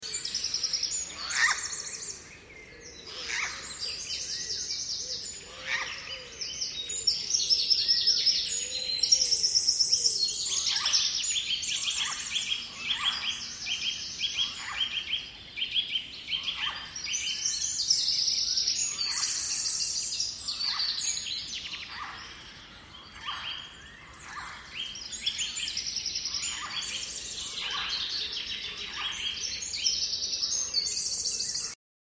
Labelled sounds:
Eurasian Jay (Garrulus glandarius)
- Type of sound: song
- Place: Ternand, Rhône, Auvergne-Rhône-Alpes, France
- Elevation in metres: 600
- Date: 2019-02-26 08:30